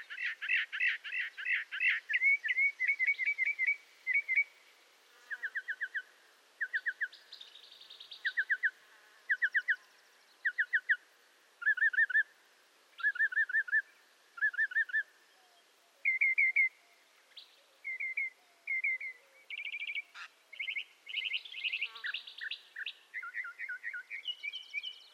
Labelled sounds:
Northern Mockingbird (Mimus polyglottos)
- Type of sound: song